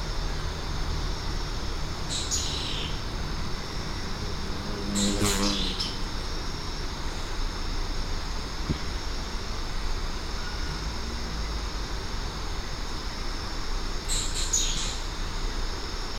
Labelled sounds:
Golden-headed Manakin (Ceratopipra erythrocephala)
- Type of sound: song